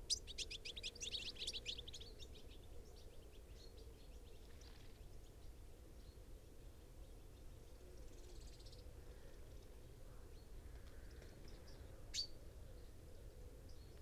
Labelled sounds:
European Goldfinch (Carduelis carduelis)
- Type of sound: call